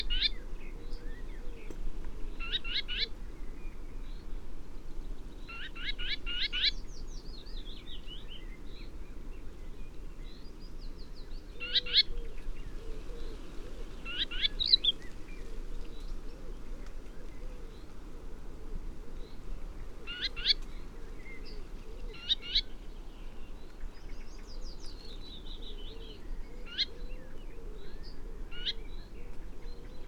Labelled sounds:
Common Whitethroat (Curruca communis)
- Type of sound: call, song
- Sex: male
- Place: Ryedale District (near Helperthorpe), North Yorkshire, England, United Kingdom
- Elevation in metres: 80
- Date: 2010-05-27 06:14
- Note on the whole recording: Whitethroat call and song ... not filtered ... parabolic